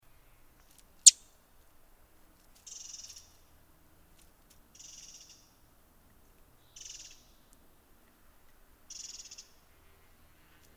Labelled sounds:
Pacific Wren (Troglodytes pacificus)
- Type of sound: call
- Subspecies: pacificus
- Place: Cougar Mountain Regional Wildland Park, King Co., Washington, United States
- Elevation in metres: 430
- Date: 2011-04-20 10:00
- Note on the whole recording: natural vocalization; contact call given by a bird foraging on the ground in dense brush